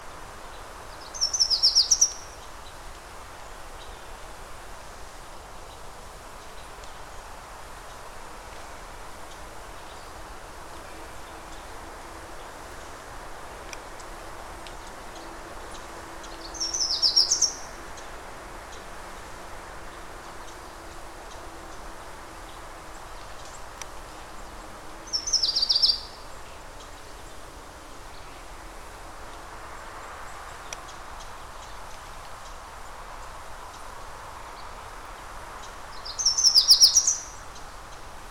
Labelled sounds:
Pink-headed Warbler (Cardellina versicolor)
- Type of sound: song
- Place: Ocosingo road, Chiapas, Mexico
- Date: 2003-04-13 07:30
- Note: ID certainty 100%. (Archiv. tape 166 side A track 48 seq. A)